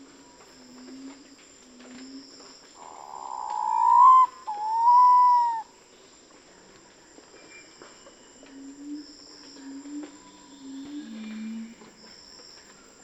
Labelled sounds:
North Moluccan Pitta (Erythropitta rufiventris)
- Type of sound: song